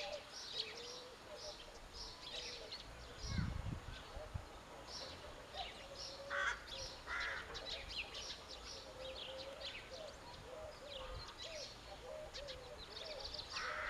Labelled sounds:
Eurasian Tree Sparrow (Passer montanus)